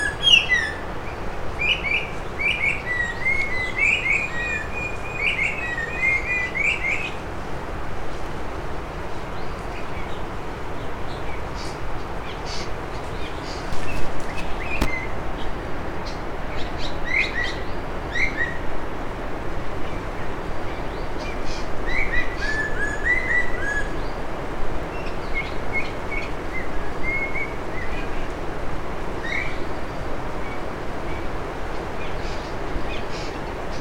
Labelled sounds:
Lesser Necklaced Laughingthrush (Garrulax monileger)
- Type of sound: song
- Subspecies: melli
- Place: Emei Feng, Fujian, China
- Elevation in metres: 950
- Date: 2017-04-28 11:00